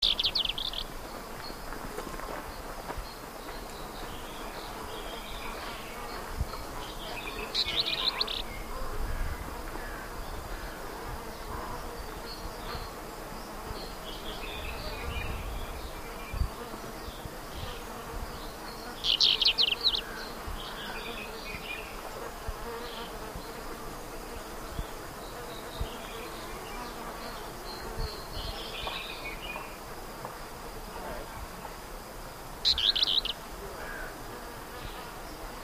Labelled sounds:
Eastern Black-eared Wheatear (Oenanthe melanoleuca)
- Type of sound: song
- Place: Sarmac, Van Merkez, Van Province, Turkey
- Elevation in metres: 2000
- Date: 2013-06-25 09:30
- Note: Male singing from top of power pole